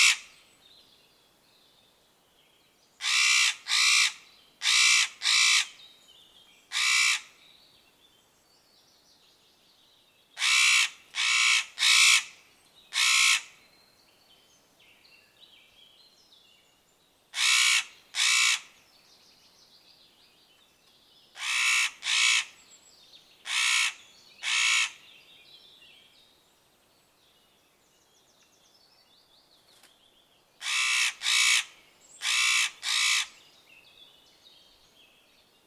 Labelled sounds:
Spotted Nutcracker (Nucifraga caryocatactes)
- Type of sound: call